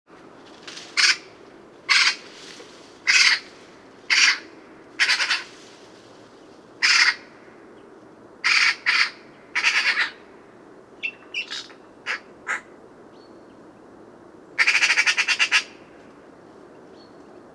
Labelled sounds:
Eurasian Magpie (Pica pica)
- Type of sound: call
- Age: juvenile
- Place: Källedalen, Fröstorp, Tibro, Västergötland, Sweden
- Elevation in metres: 140
- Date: 2011-09-19 19:33